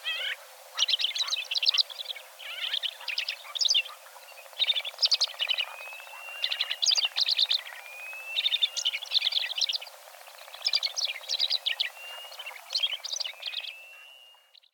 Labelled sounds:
Melodious Lark (Mirafra cheniana)
- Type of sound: song
- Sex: male
- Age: adult
- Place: Emthanjeni Local Municipality, Bo-Karoo, Northern Cape, South Africa
- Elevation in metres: 1300
- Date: 2020-10-16 05:00
- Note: Mimics Crowned Lapwing in beginning